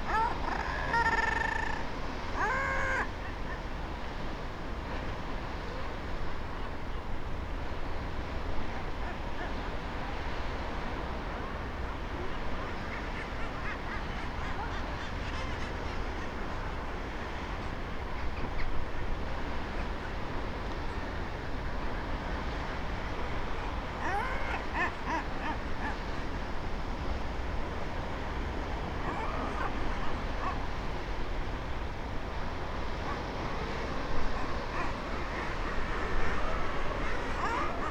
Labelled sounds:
Common Murre (Uria aalge)